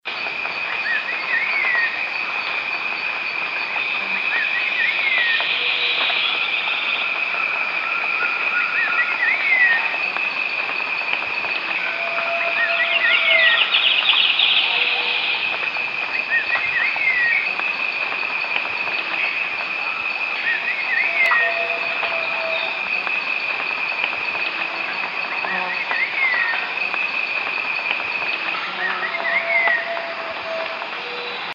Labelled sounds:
Slate-colored Grosbeak (Saltator grossus)
- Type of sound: song
- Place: Rio Chandless, Parque Estadual Chandless, Manoel Urbano, Acre, Brazil
- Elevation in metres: 180
- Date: 2008-02-25 7:36